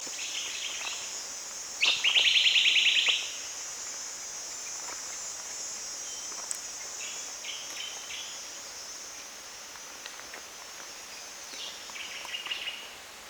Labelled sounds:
Indonesian Honeyeater (Lichmera limbata)
- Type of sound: song
- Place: Subo, Apui, Alor, Indonesia
- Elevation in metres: 1000
- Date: 2009-12-06 08:00
- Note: Or L.indistincta